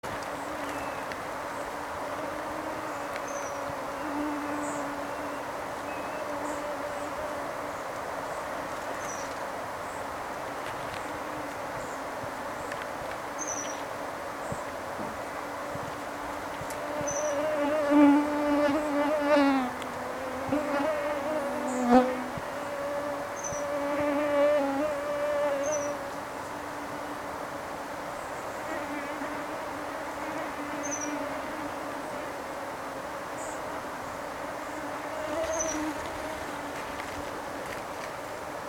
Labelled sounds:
Siberian Accentor (Prunella montanella)
- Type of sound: call
- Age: adult
- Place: Momskiy Natsional'nyy Ulus, Sakha Republic, Russian Federation
- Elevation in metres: 340
- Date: 2021-07-08 07:30